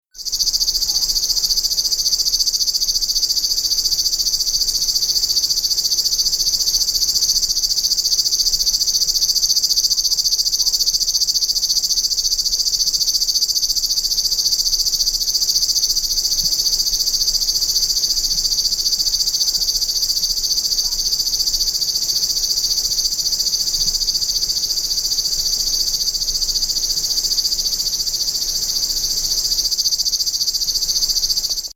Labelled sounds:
River Warbler (Locustella fluviatilis)
- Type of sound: song
- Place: Eksjö, Jönköping County, Sweden
- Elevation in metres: 50
- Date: 2012-06-09 23:30